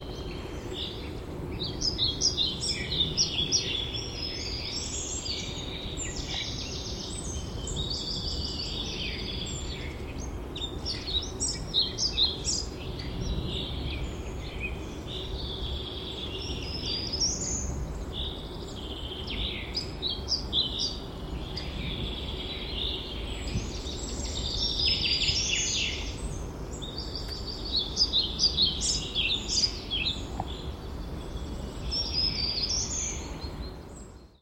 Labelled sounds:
European Pied Flycatcher (Ficedula hypoleuca)
- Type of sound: song
- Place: Berlin, Berlin, Germany
- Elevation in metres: 70
- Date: 2011-04-28 00:00